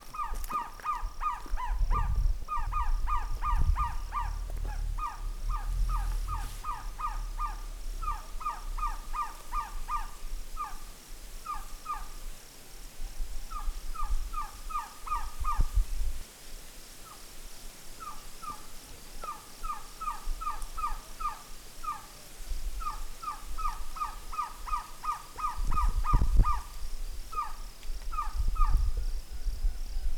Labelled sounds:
Green-backed Trogon (Trogon viridis)
- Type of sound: song
- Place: Juquitiba, Juquitiba, São Paulo, Brazil
- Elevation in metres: 700
- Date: 2016-09-30 10:00